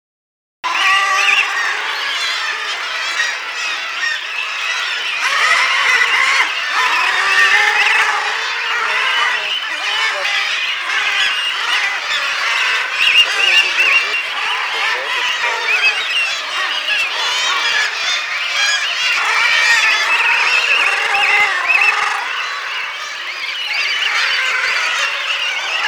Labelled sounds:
Common Murre (Uria aalge)
- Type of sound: begging call, call
- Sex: female, male
- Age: juvenile
- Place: Lummenfelsen, Heligoland, Schleswig-Holstein, Germany
- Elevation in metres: 20
- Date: 2021-06-26 22:55
- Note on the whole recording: colony of Common Murres, at end of dusk at the time of the Lummen jump. The voices of the adults are swelling up and down, while seperate pairs try to encourage their non fledged anxious chicken to jump into the depth, which lasts often more than half an hour. The calls of the chickens become louder, while the dust advances. Some visitors are watching the scene